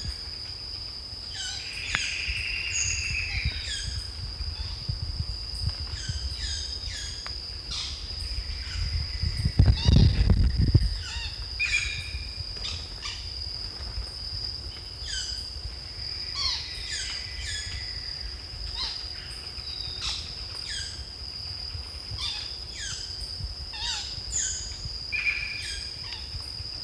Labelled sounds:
Ruddy Woodcreeper (Dendrocincla homochroa)
- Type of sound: call